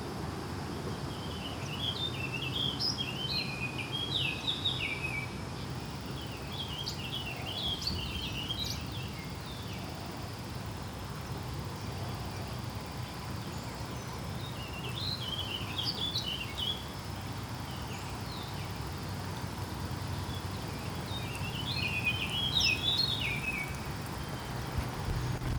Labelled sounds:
Warbling Vireo (Vireo gilvus)
- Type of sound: "dawn" song